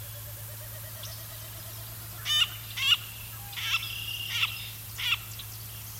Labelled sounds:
Wilson's Snipe (Gallinago delicata)
- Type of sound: call, winnowing
- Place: Foam Lake No. 276 (near Leslie), Division No. 10, Saskatchewan, Canada
- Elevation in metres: 550
- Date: 2013-06-12 08:01
- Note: Modifications: HPF 500 AMP 10